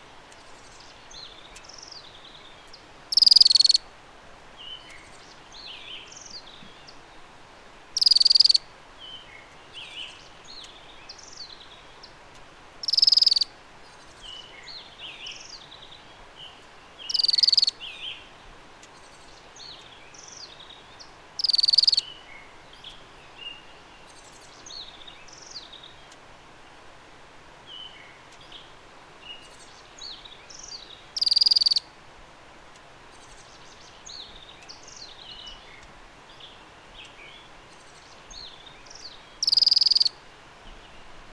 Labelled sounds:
Thorn-tailed Rayadito (Aphrastura spinicauda)
- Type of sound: song